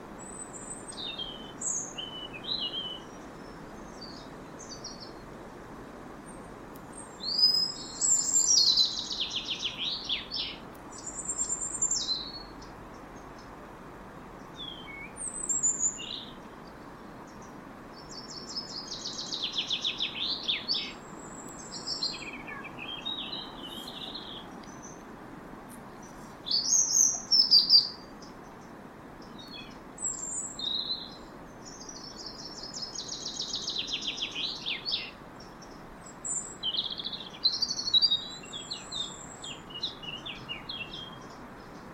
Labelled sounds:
European Robin (Erithacus rubecula)
- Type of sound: duet, song
- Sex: male
- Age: adult
- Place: Estuário do Âncora, Caminha, Viana do Castelo, Portugal
- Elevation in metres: 0
- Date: 2023-03-30 18:51